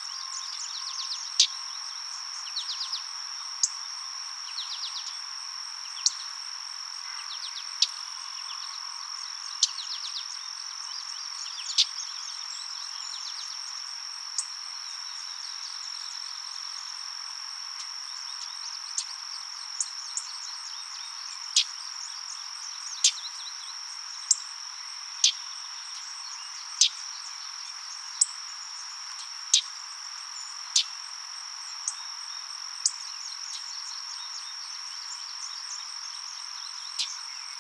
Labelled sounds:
Common Yellowthroat (Geothlypis trichas)
- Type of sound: call